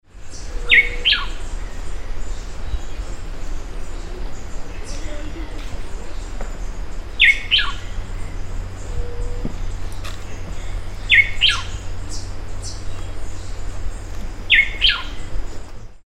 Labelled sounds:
Rosy Thrush-tanager (Rhodinocichla rosea)
- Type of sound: song?
- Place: above Manaure, Perijá foothill, Cesar, Colombia
- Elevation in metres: 600
- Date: 2010-01-18 5:55